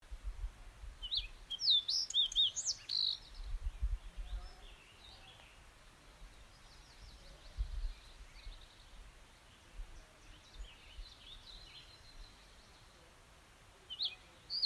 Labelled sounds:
Slate-colored Fox Sparrow (Passerella schistacea)
- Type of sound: song
- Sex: male
- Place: Humboldt County, Nevada, United States
- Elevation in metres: 2000
- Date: 2016-06-11 13:30
- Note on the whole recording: Slate-colored type bird. Singing from the top of a large willow shrub near an aspen dominated riparian zone flanked by dry sagebrush hillsides. About 15' from me